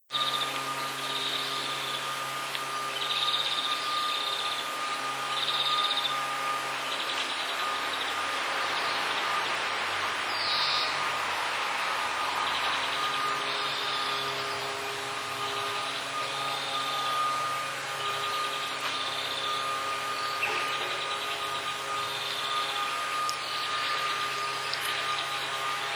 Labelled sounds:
European Greenfinch (Chloris chloris)
- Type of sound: call, song
- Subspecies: chlorotica
- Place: Herzliya Pituach, Israel
- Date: 2011-04-13 11:30